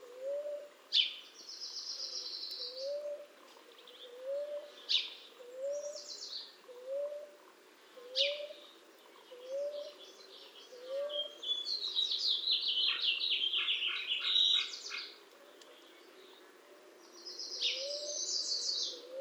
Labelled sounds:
Common Ground Dove (Columbina passerina)
- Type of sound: song